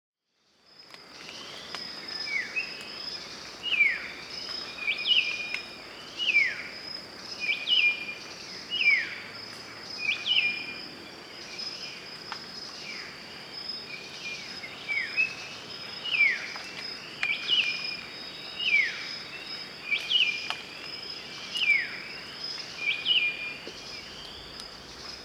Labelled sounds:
Black-faced Monarch (Monarcha melanopsis)
- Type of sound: song
- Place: Butchers Creek, Tablelands Regional, Queensland, Australia
- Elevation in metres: 650
- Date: 2020-01-17 06:00